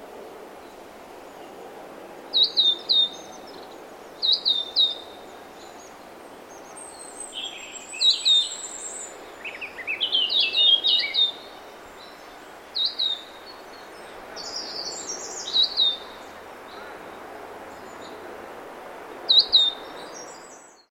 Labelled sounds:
Great Tit (Parus major)
- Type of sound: song